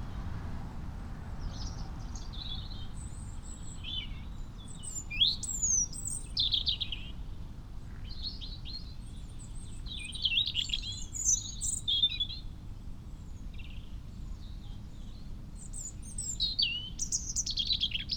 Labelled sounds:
European Robin (Erithacus rubecula)
- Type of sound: song